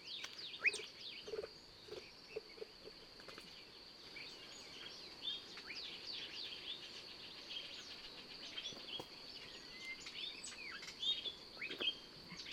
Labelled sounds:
Hooded Oriole (Icterus cucullatus)
- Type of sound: dawn song